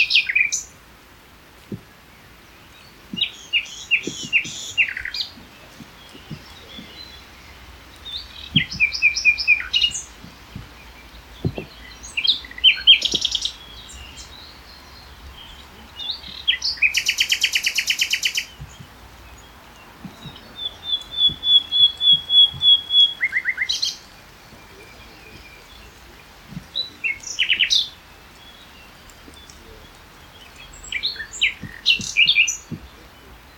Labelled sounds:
Common Nightingale (Luscinia megarhynchos)
- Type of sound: song